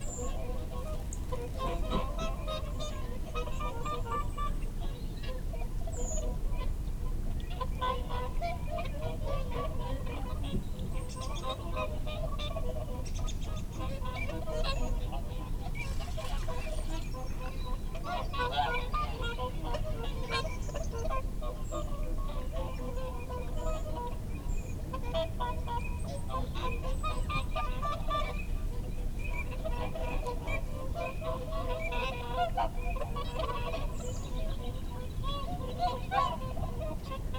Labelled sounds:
Whooper Swan (Cygnus cygnus)